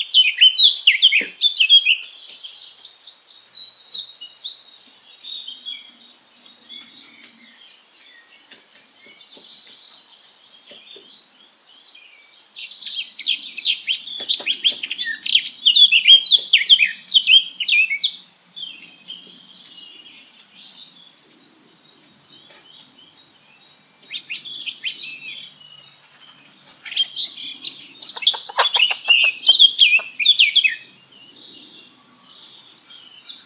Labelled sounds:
Eurasian Blackcap (Sylvia atricapilla)
- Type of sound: song